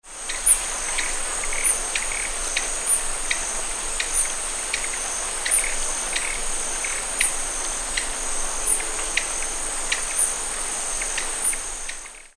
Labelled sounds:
White-necked Jacobin (Florisuga mellivora)
- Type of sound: chamado
- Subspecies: mellivora
- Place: Linha C-30, Brazil
- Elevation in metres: 100
- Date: 2018-07-07 11:50